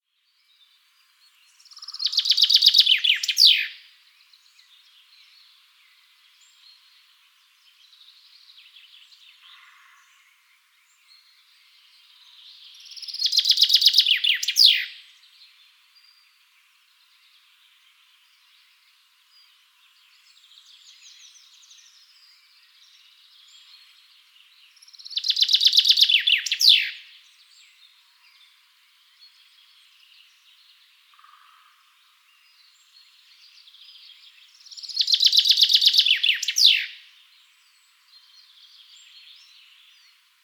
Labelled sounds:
Common Chaffinch (Fringilla coelebs)
- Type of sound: song
- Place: Riesewohld, Dithmarschen, Schleswig-Holstein, Germany
- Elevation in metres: 30
- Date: 2012-03-14 07:36
- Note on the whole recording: In mixed forest. Sound was trapped